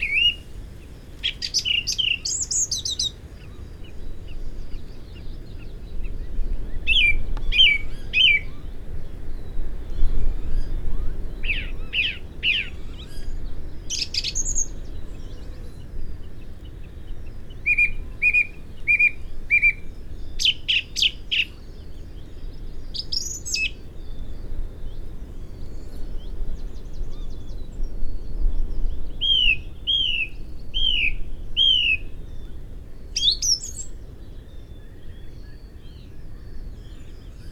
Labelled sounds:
Song Thrush (Turdus philomelos)
- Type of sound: song